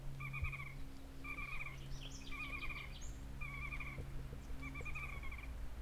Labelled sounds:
Unicolored Tapaculo (Scytalopus unicolor)
- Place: San Juan District (near Cajamarca), Cajamarca, Cajamarca, Peru
- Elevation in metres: 3200
- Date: 2021-12-20 06:00